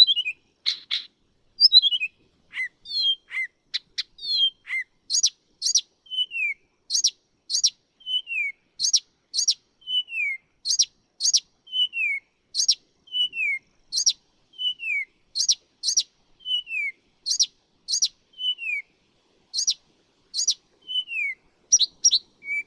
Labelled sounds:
Blyth's Reed Warbler (Acrocephalus dumetorum)
- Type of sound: song